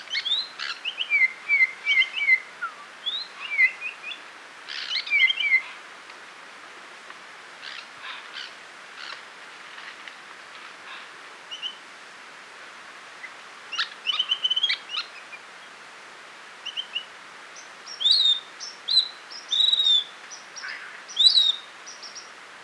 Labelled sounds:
Piratic Flycatcher (Legatus leucophaius)